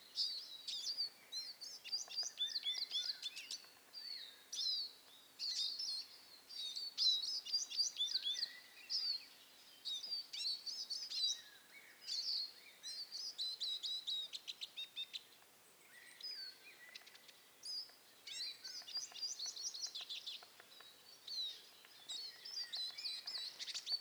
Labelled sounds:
Eurasian Siskin (Spinus spinus)